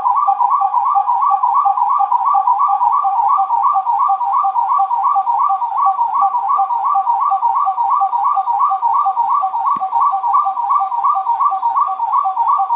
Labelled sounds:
Spot-winged Wood Quail (Odontophorus capueira)
- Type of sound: song